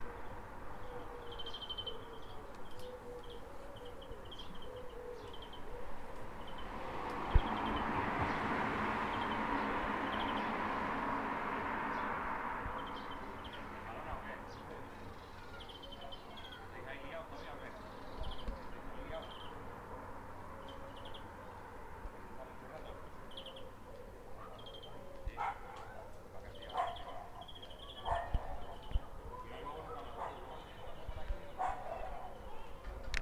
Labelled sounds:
European Greenfinch (Chloris chloris)
- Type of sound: call
- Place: Tarragonès (near Cambrils), Tarragona, Catalunya, Spain
- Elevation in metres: 30
- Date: 2020-05-09 11:30